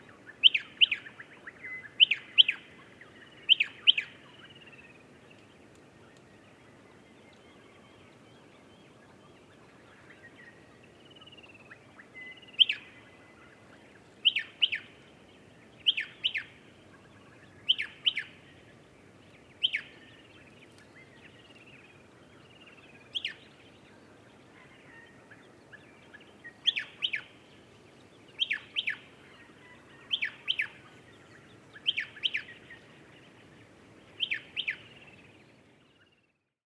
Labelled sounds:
Striated Pardalote (Pardalotus striatus)
- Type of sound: song